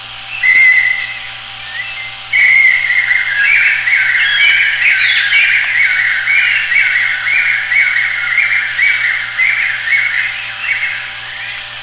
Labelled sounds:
Singing Quail (Dactylortyx thoracicus)
- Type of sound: call
- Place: Tamaulipas, Rancho del Cielo, Mexico
- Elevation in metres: 1280
- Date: 1983-06-09
- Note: Spontaneous call